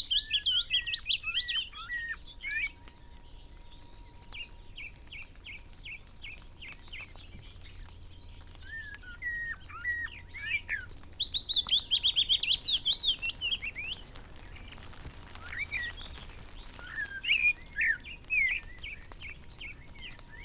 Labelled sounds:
Common Blackbird (Turdus merula)
- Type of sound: song